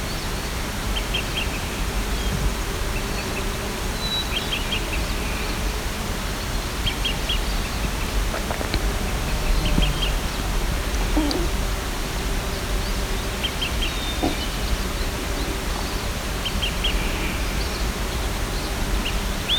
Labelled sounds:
Olive-sided Flycatcher (Contopus cooperi)